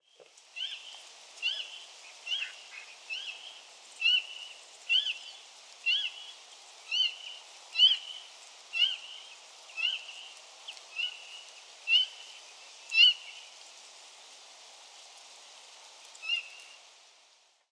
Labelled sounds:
Western Marsh Harrier (Circus aeruginosus)
- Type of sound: flight call
- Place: Oasis of Ca 'Mello, Provincia di Rovigo, Veneto, Italy
- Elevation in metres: 0
- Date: 2024-03-05 10:00